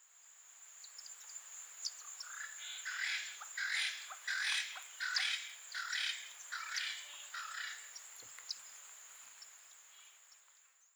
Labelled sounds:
Double-spurred Spurfowl (Pternistis bicalcaratus)
- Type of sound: song
- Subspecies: bicalcaratus
- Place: Simal, Fatick, Senegal
- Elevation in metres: 10
- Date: 2016-12-31 18:00